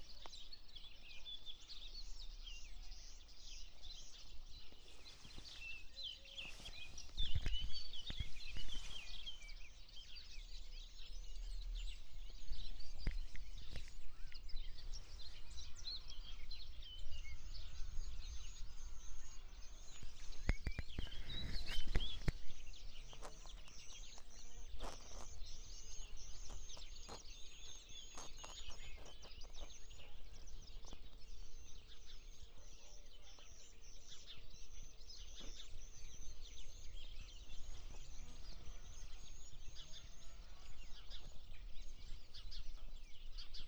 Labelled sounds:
Cyprus Wheatear (Oenanthe cypriaca)
- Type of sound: song
- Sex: male
- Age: adult
- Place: Episkopi, Paphos, Cyprus
- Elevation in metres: 240
- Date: 2023-03-29 18:00